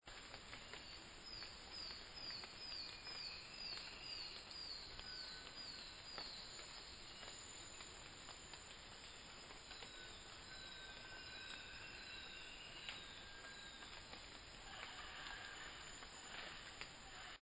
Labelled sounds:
Rufous-bellied Antwren (Isleria guttata)
- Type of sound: song
- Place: Manaus, Amazonas, Brazil
- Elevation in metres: 130
- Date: 2011-06-23 08:00
- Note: 10 high pitched decreasing notes. After it there is another sequence of six decreasing high (although lower than the previous) notes, that i think are from a Pithys albifrons but i never heard one call as fast as this one